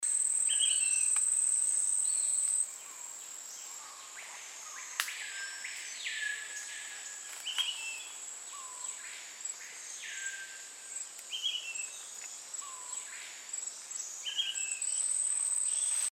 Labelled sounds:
Tiny Tyrant-Manakin (Tyranneutes virescens)
- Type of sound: song
- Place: Sarakreek, Brokopondo, Suriname
- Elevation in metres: 80
- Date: 2017-11-23 10:09